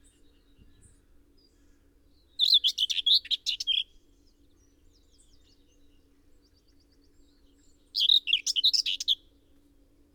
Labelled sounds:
Common Whitethroat (Curruca communis)
- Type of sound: song